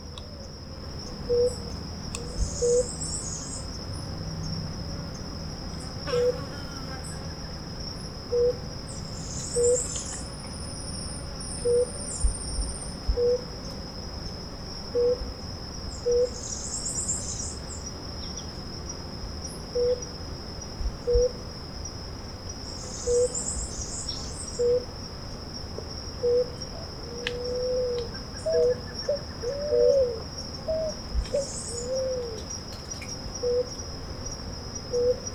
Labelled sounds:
Blue Ground Dove (Claravis pretiosa)
- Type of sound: call, song
- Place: Borebi, São Paulo, Brazil
- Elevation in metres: 650
- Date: 2019-01-08 09:00